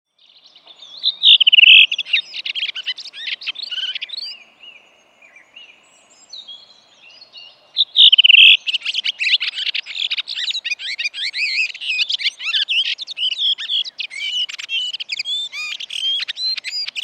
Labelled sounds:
Redwing (Turdus iliacus)
- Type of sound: song
- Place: Onali, Heinola, Finland
- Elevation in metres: 80
- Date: 1987-05-02